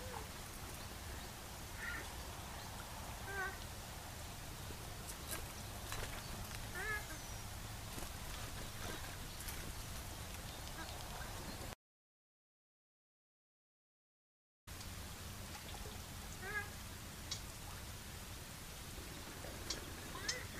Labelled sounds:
Western Swamphen (Porphyrio porphyrio)
- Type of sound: call